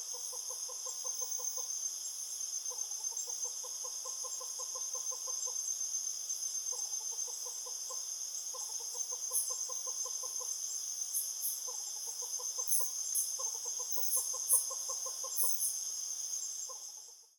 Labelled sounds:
Andaman Scops Owl (Otus balli)
- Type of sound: song